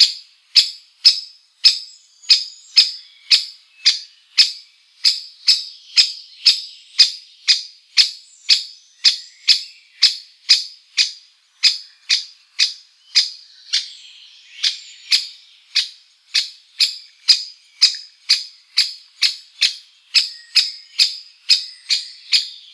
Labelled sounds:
Great Spotted Woodpecker (Dendrocopos major)